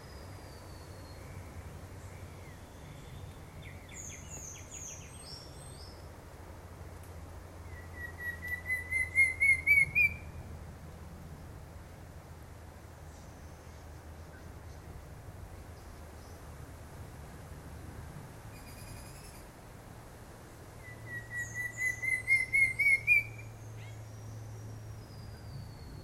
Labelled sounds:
Speckle-breasted Antpitta (Cryptopezus nattereri)
- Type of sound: song